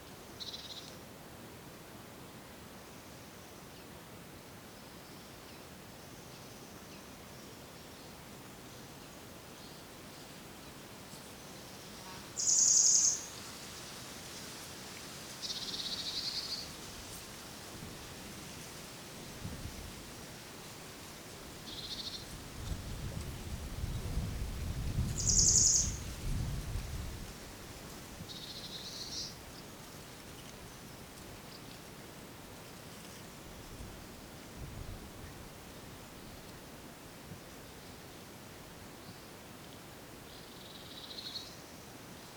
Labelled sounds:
Grey Wagtail (Motacilla cinerea)
- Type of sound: call